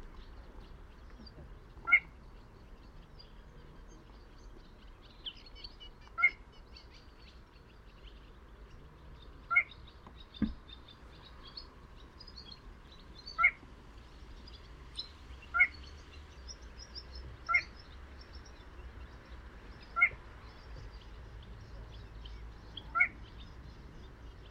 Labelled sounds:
Little Crake (Zapornia parva)
- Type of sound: song